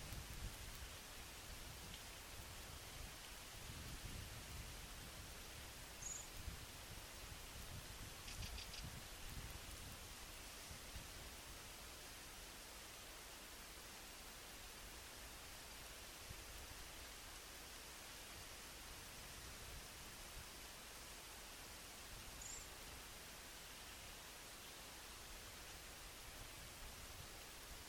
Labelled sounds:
Common Blackbird (Turdus merula)
- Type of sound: call